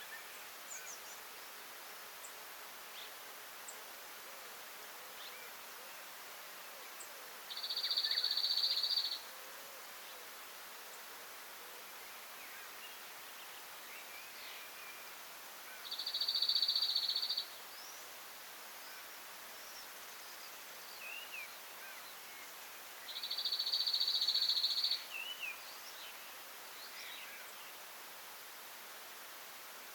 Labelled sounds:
Cirl Bunting (Emberiza cirlus)
- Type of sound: song